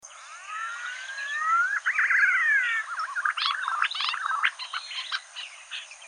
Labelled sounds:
Orange-breasted Green Pigeon (Treron bicinctus)
- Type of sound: call, song
- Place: Maem (near Bicholim), North Goa, Goa, India
- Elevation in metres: 30
- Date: 2014-02-05 17:58